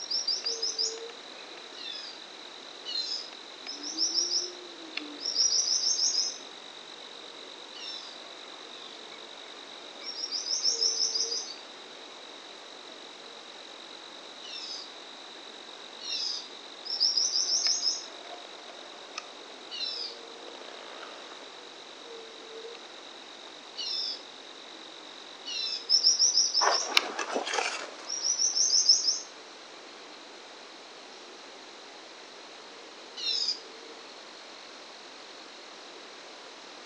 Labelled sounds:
Creamy-bellied Gnatcatcher (Polioptila lactea)
- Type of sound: song